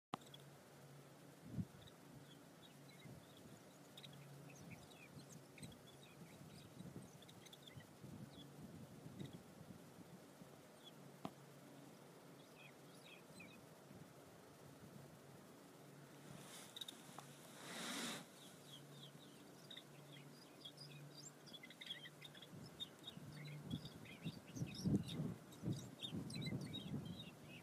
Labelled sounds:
Lapland Longspur (Calcarius lapponicus)
- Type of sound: song
- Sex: male
- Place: Virkie, Shetland Islands, Scotland, United Kingdom
- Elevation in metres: 20
- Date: 2017-04-17 13:42
- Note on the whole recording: Unmodified recording of male bird singing from ground